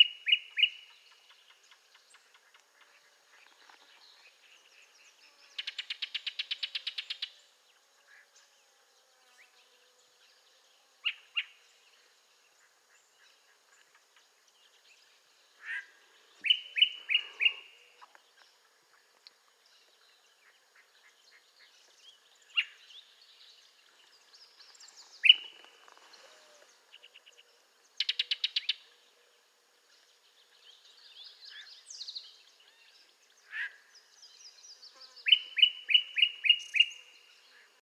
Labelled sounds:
Yellow-breasted Chat (Icteria virens)
- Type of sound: song